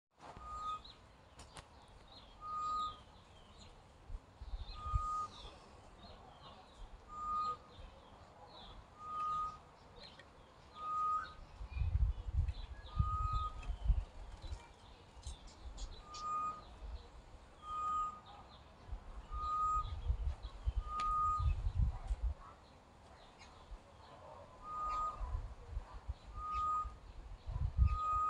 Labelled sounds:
Grey-headed Bushshrike (Malaconotus blanchoti)
- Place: Mogale City (near Krugersdorp), West Rand, Gauteng, South Africa
- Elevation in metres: 1800
- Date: 2020-09-06 12:30